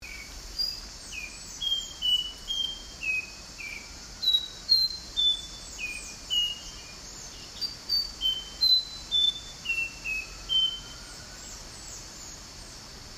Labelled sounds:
Northern Nightingale-Wren (Microcerculus philomela)
- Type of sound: song
- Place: Arenal Observatory Lodge, Fortuna, Costa Rica
- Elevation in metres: 750
- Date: 2016-07-25 12:30
- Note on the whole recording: Approximately 20ft away in dense forest understory